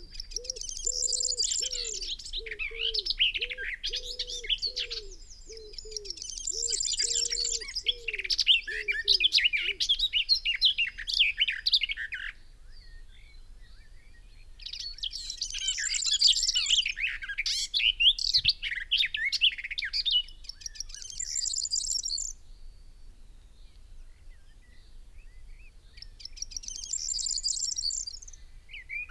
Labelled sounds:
Garden Warbler (Sylvia borin)
- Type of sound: song